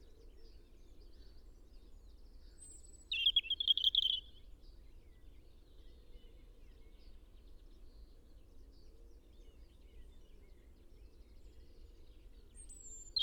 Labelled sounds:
European Robin (Erithacus rubecula)
- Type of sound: song